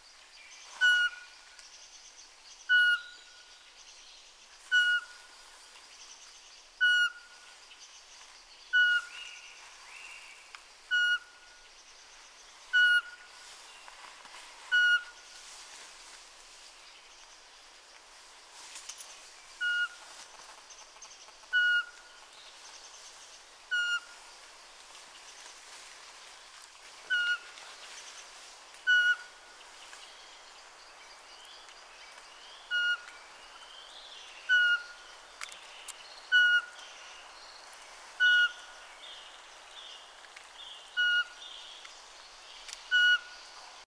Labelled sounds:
Eurasian Pygmy Owl (Glaucidium passerinum)
- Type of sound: song